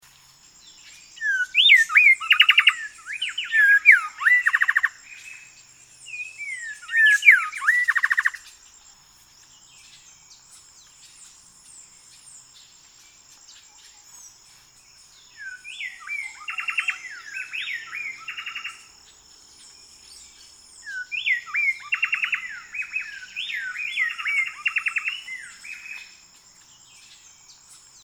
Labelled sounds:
Black-throated Wren (Pheugopedius atrogularis)
- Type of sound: song
- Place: La Selva, Sarapiqui, Heredia, Costa Rica
- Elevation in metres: 35
- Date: 2011-02-10 07:00
- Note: natural vocalization; songs from three individuals